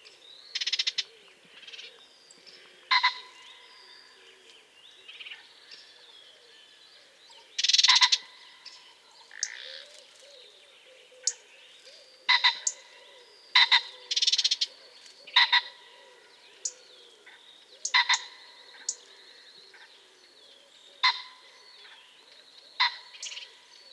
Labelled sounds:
Melodious Warbler (Hippolais polyglotta)